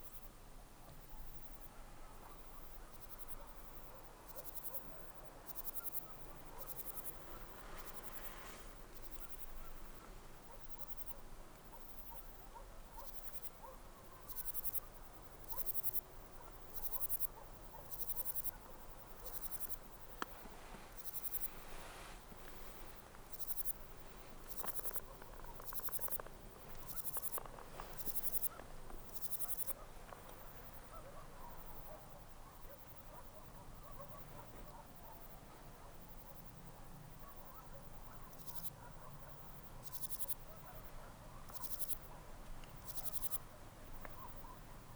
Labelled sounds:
Platycleis intermedia
- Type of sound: calling song